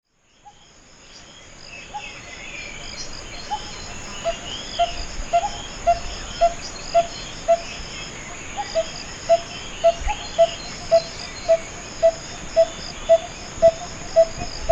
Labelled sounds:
Coppersmith Barbet (Psilopogon haemacephalus)
- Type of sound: song
- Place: Hamut, Baliuag, Sierra Madre Mountains, Luzon, Philippines
- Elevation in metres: 800